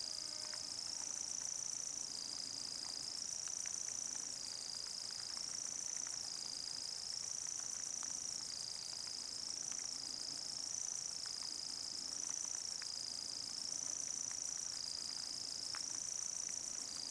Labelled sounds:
Common Grasshopper Warbler (Locustella naevia)
- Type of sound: song